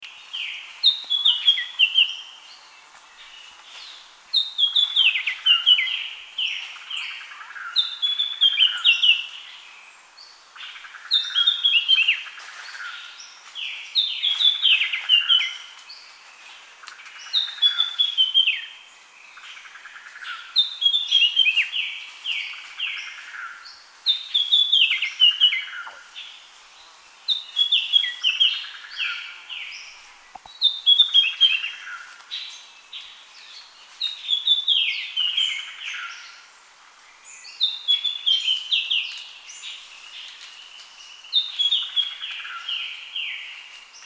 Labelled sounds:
Sharpe's Akalat (Sheppardia sharpei)
- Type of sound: call, song
- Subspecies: sharpei
- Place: Manyenjere Forest, Nyika NP, Chama, Northern Province, Zambia
- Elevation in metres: 2100
- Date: 2015-12-01 10:06